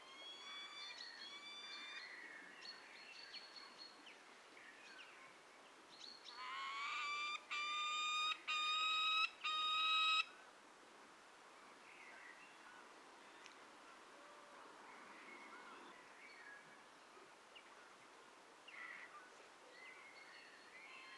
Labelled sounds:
Peregrine Falcon (Falco peregrinus)
- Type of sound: alarm call